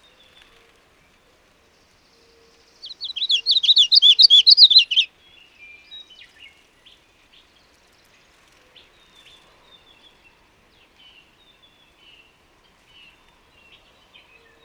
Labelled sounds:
Painted Whitestart (Myioborus pictus)
- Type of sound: song